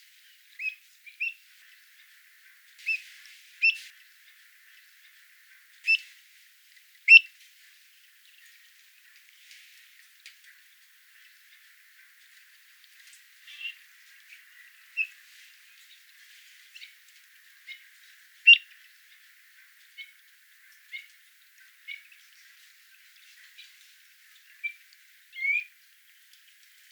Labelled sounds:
Pied Avocet (Recurvirostra avosetta)
- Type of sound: call
- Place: Orbetello lagoon, Orbetello, Italy
- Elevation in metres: 0
- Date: 2012-02-12 13:30